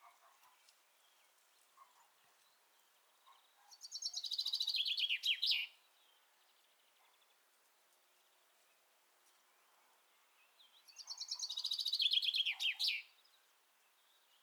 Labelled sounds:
Common Chaffinch (Fringilla coelebs)
- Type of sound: song